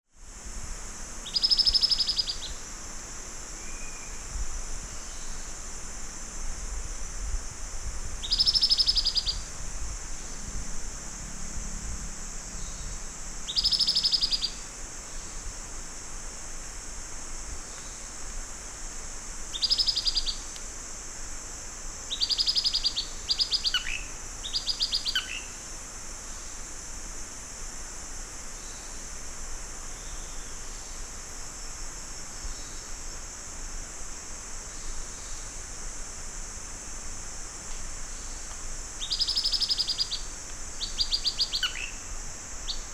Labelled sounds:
Blue-crowned Manakin (Lepidothrix coronata)
- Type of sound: call
- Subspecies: velutina
- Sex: male
- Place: Los Cusingos, Pérez Zeledon, San José, Costa Rica
- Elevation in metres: 700
- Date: 2018-07-09 11:52
- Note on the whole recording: Vocalizations from a male perched in lower levels of the forest